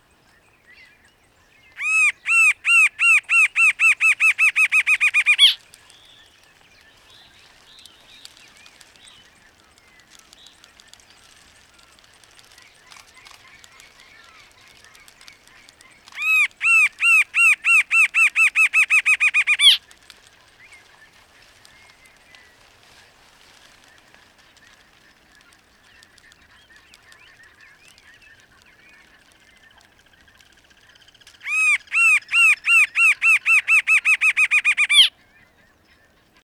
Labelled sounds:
Rufous-winged Antshrike (Thamnophilus torquatus)
- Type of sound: song